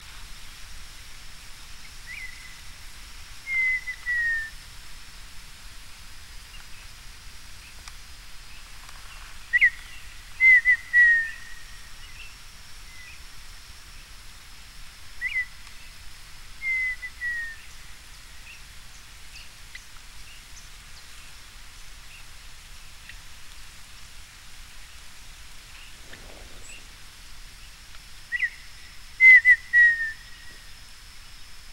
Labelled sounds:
Red-winged Tinamou (Rhynchotus rufescens)
- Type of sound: song
- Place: Serra da Canastra, Minas Gerais, Brazil
- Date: 2004-08-03 08:00
- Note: ID certainty 100%. (Archiv. tape 329 side B track 37 seq. C)